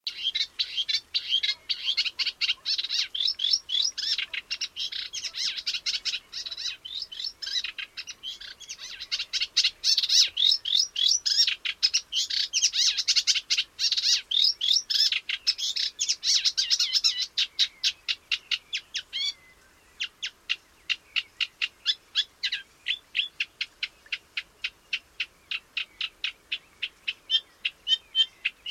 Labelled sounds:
Eurasian Reed Warbler (Acrocephalus scirpaceus)
- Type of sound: song
- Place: Moirans, France
- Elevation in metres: 185
- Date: 2001-08-05